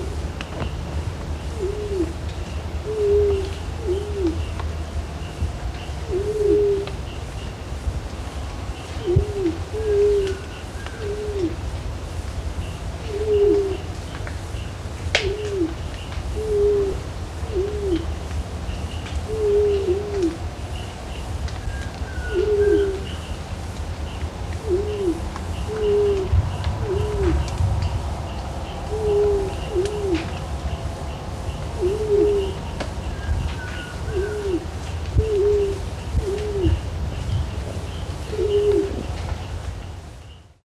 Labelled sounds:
White-throated Quail-Dove (Zentrygon frenata)
- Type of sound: song